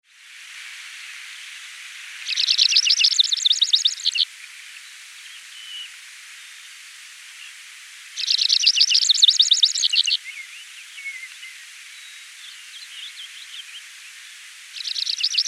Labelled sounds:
Ochre-breasted Pipit (Anthus nattereri)
- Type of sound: song
- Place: Rincon Santa Maria, Reserva Naevi, Corrientes, Argentina
- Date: 2003-01-12